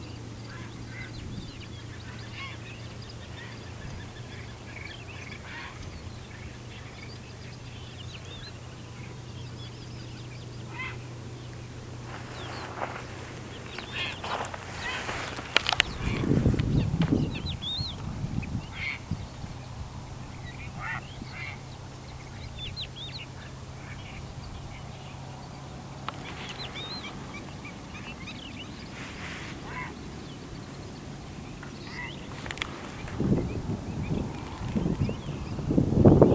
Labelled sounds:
Grey Heron (Ardea cinerea)
- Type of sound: flight call